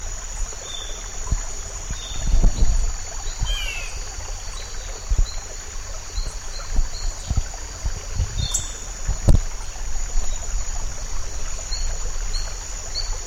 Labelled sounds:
Slate-colored Grosbeak (Saltator grossus)
- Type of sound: call
- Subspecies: saturatus
- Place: Buenaventura Reserve, El Oro, Ecuador
- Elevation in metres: 1150
- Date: 2012-05-27